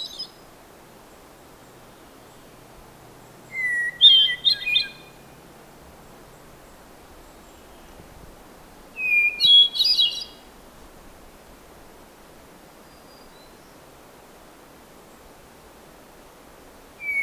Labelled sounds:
Hermit Thrush (Catharus guttatus)
- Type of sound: song